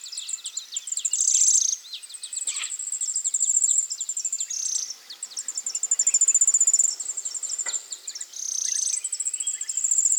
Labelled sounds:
Red-throated Twinspot (Hypargos niveoguttatus)